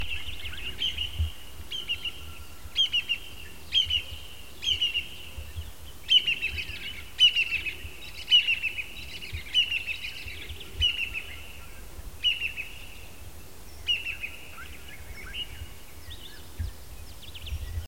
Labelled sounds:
Brown-hooded Kingfisher (Halcyon albiventris)
- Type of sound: call
- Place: Somerset East, Western District, Eastern Cape, South Africa
- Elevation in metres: 550
- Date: 2014-10-05 15:30
- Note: No modification. Birds calling from top part of a quarry